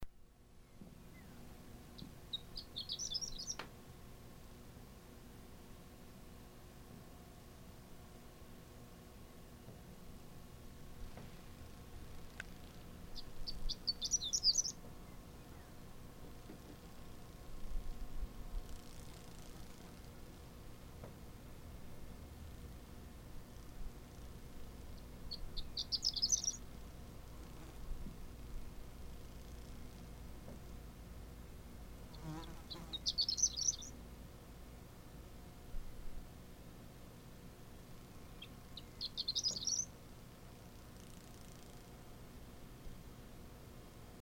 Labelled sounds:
Horned Lark (Eremophila alpestris)
- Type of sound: song
- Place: Kevin Rim, Toole County, Montana, United States
- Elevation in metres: 1200
- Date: 2015-04-20 09:38